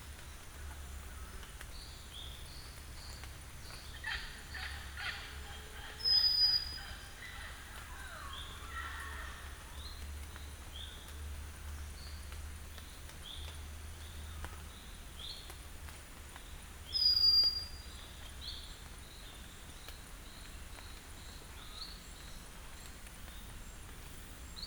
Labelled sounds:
Southern Nightingale-Wren (Microcerculus marginatus)
- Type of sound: song